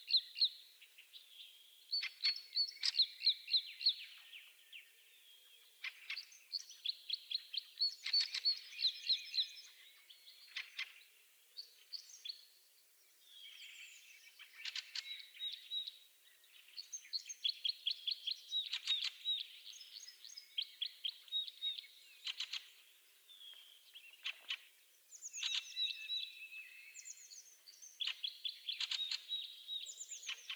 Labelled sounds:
Red Crossbill (Loxia curvirostra)
- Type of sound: song